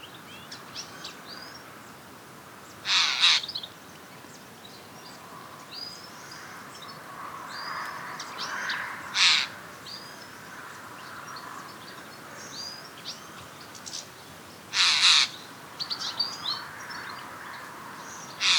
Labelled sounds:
Eurasian Jay (Garrulus glandarius)
- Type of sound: call